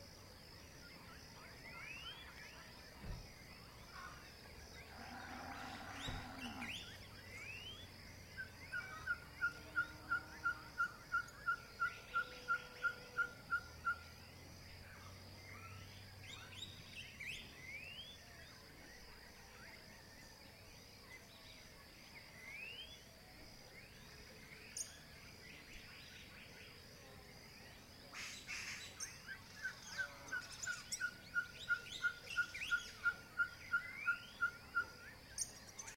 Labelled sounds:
Ferruginous Pygmy Owl (Glaucidium brasilianum)
- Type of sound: song